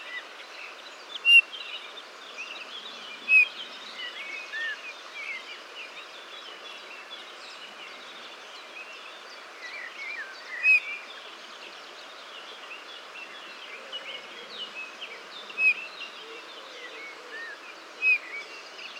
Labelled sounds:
Eurasian Bullfinch (Pyrrhula pyrrhula)
- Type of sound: song